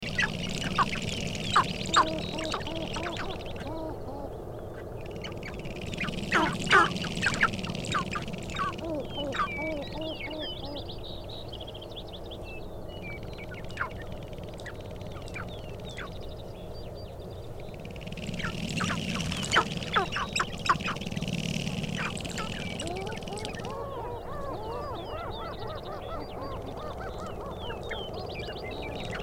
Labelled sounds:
Sharp-tailed Grouse (Tympanuchus phasianellus)
- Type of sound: drumming, song
- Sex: male
- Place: Trapper Mine, Moffat Co., Colorado, United States
- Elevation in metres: 1900
- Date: 2015-04-24 06:07